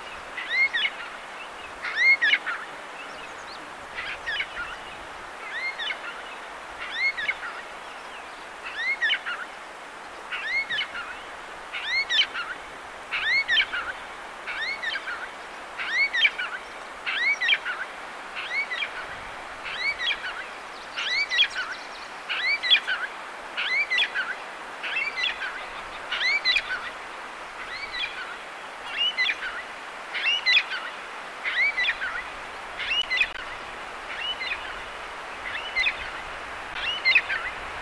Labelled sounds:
Szechenyi's Monal-Partridge (Tetraophasis szechenyii)
- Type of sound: call